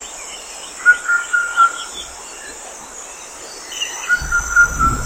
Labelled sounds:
Indian Cuckoo (Cuculus micropterus)
- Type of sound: song
- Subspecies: concretus
- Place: Borneo Rainforest Lodge, Danum Valley, Sabah, Borneo, Malaysia
- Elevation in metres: 170
- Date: 2015-01-15 10:30